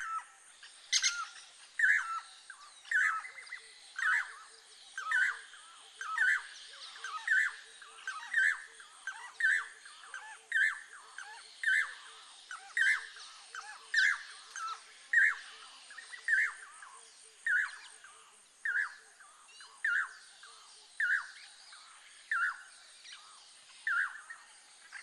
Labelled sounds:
Levaillant's Cuckoo (Clamator levaillantii)
- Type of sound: call